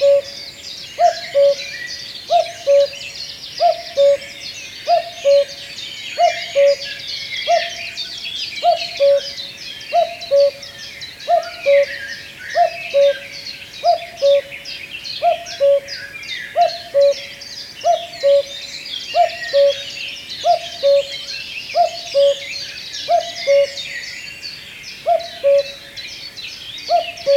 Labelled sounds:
Common Cuckoo (Cuculus canorus)
- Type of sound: song